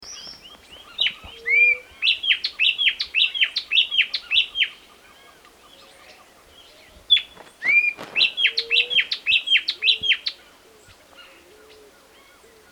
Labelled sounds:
Black-striped Sparrow (Arremonops conirostris)
- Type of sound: song
- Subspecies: conirostris
- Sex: male
- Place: Caracaraí, Roraima, Brazil
- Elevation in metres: 50
- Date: 2019-03-22 06:30